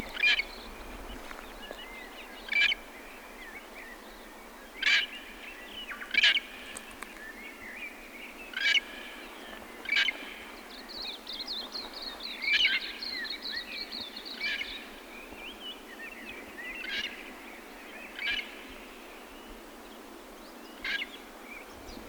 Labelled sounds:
New Zealand Kaka (Nestor meridionalis)
- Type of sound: flight call
- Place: Bullock Creek Road, Paparoa National Park, Buller District, West Coast, New Zealand
- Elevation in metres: 90
- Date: 2014-01-04 18:00